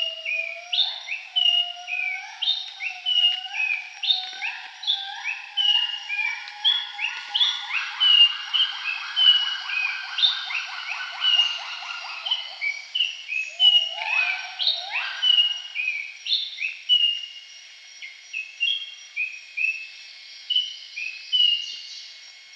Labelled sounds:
Grey-breasted Babbler (Malacopteron albogulare)
- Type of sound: song